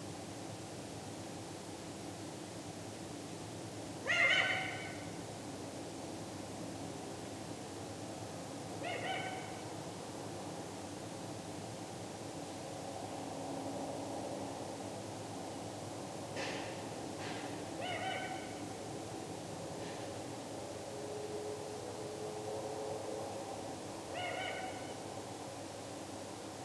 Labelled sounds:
Eurasian Eagle-Owl (Bubo bubo)
- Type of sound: call